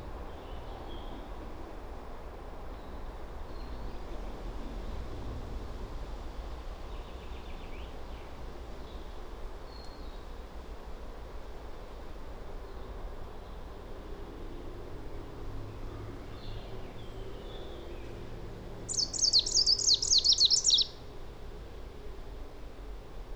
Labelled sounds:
Greenish Warbler (Phylloscopus trochiloides)
- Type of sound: song